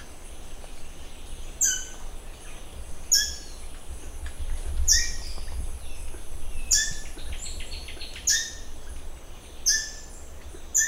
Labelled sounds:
Bernier's Vanga (Oriolia bernieri)
- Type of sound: call